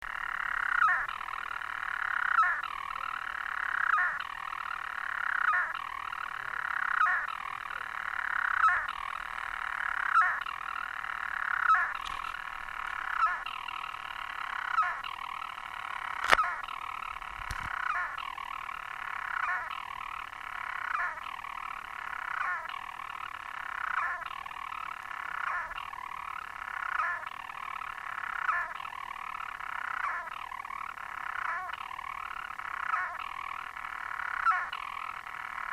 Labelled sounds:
European Storm Petrel (Hydrobates pelagicus)
- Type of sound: song
- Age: adult
- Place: Lunga, Treshnish Isles, United Kingdom
- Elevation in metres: 40
- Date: 2022-07-01 02:30
- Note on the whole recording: Not modified or filtered. Recorded on a Olympus WS-852 hand held recorder approximately 3 meters away from the bird. The recording was of a bird singing from the inside of a stone wall. Shortly after recording ended the bird left the wall and flew. This song is 26 minutes 45 seconds of continual song. The bird had begun singing a couple of minutes before recording started. There are a approximately 39-40 " chikka" (breath notes) per minute